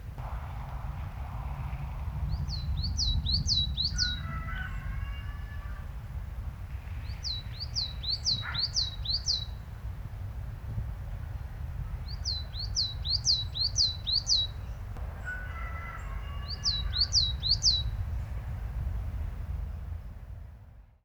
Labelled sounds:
Coal Tit (Periparus ater)